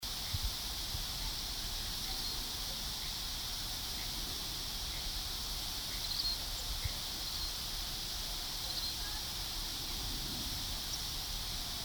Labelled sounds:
Vermilion Flycatcher (Pyrocephalus obscurus)
- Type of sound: song
- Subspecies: saturatus
- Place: Finca El Emporio (represa), Villa de Leyva, Boyaca, Colombia
- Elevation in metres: 2000
- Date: 2002-06-04